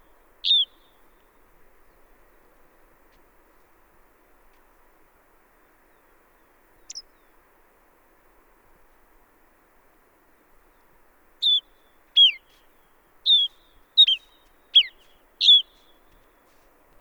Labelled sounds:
Yellow-bridled Finch (Melanodera xanthogramma)
- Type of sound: song